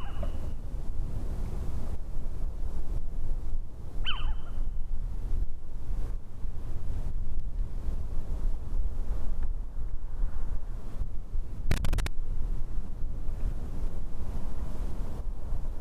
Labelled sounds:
Little Owl (Athene noctua)
- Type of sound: call